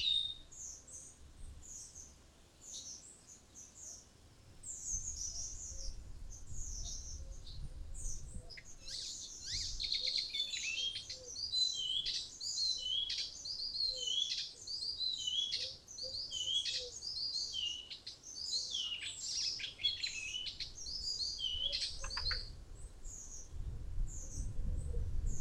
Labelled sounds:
Icterine Warbler (Hippolais icterina)
- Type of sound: song